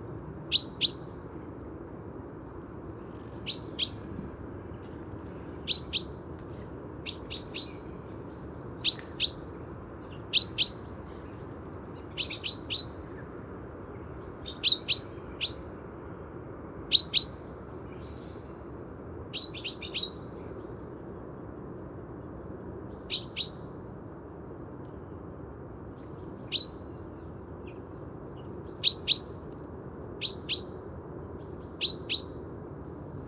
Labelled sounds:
Common Chaffinch (Fringilla coelebs)
- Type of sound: call